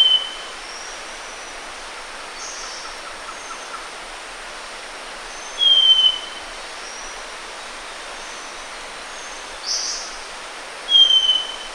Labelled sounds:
Eyebrowed Wren-Babbler (Napothera epilepidota)
- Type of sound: song